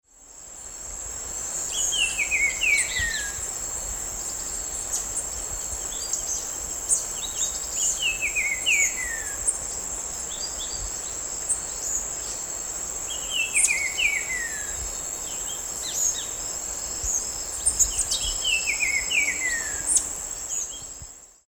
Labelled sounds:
Slate-colored Grosbeak (Saltator grossus)
- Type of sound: song
- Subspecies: saturatus
- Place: Esmeraldas: Playa de Oro, village and vicinity, Río Santiago, Ecuador
- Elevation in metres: 90
- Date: 1997-02-24